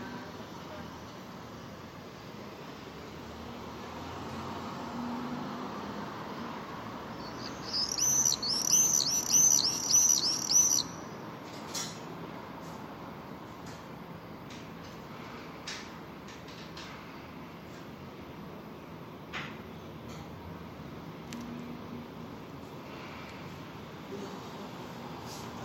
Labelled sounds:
Common Swift (Apus apus)
- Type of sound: duet